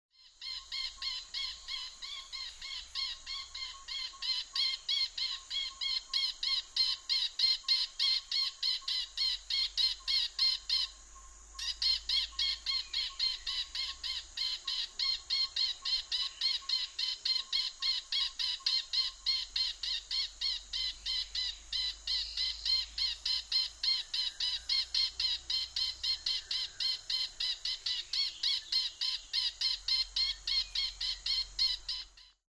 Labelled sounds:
Olive Sunbird (Cyanomitra olivacea)